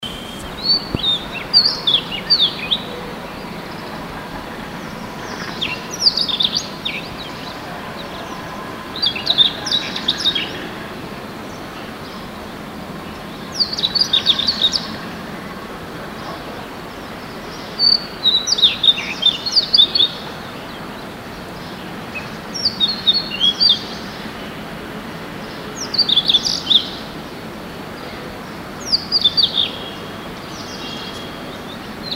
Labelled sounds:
Brown Rock Chat (Oenanthe fusca)
- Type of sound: song
- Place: Shapura House, Bani Park, Jaipur, Rajastan, India
- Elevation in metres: 200
- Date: 2011-03-08
- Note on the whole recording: Calling from the roof of the building across from our hotel